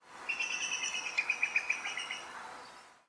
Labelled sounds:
Iberian Green Woodpecker (Picus sharpei)
- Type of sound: call
- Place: Miradouro do Vale do Cávado, Braga, Portugal
- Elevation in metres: 180
- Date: 2023-07-19 18:11